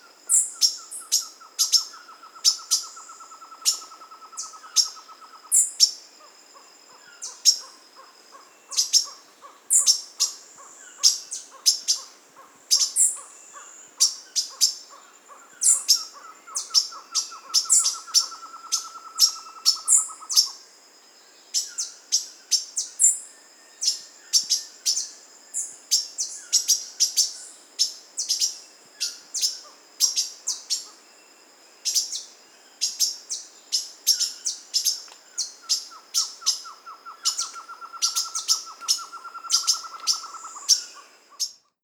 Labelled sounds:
Tawny-crested Tanager (Tachyphonus delatrii)
- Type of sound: call
- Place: Ibe Igar Trail, Nusagandi, Panama Province, Panama
- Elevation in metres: 100
- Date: 2019-02-02 15:30